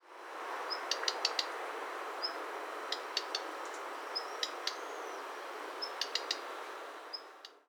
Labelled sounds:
Black Redstart (Phoenicurus ochruros)
- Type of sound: alarm call, call
- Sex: female
- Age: adult
- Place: Tychy Hetmańska (near Tychy), Tychy, śląskie, Poland
- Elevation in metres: 260
- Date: 2021-06-28 13:40
- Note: Urban area, in the garden, ME 66, Tascam DR-100 MK III. High pass filter 350 Hz 48 dB